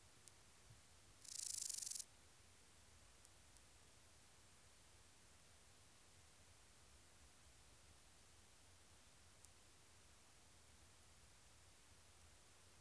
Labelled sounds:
Omocestus haemorrhoidalis
- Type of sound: calling song, rivalry song
- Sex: male
- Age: adult
- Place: Eschede, Military grounds Rheinmetall, Germany
- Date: 1993-09-01
- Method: studio recording
- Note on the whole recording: 2m,roep+ beetje rivaliteit, op de grond, 25°C, setting:4